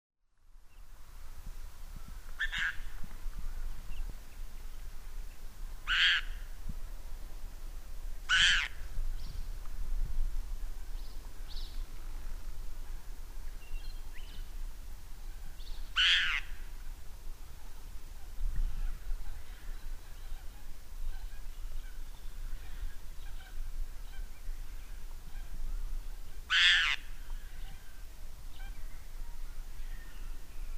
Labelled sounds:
Apostlebird (Struthidea cinerea)
- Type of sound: call
- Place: Greg Duggan Nature Reserve, Peterborough, South Australia, Australia
- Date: 2023-10-28 07:00